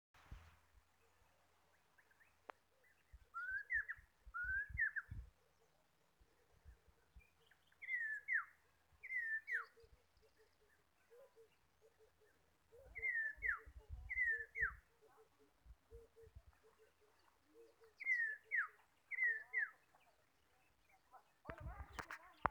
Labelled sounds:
Spotted Palm Thrush (Cichladusa guttata)
- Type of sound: imitation
- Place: kwakilusu, oloitoktok, Kenya
- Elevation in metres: 1400
- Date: 2018-01-12 08:42
- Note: bird heard calling under bushes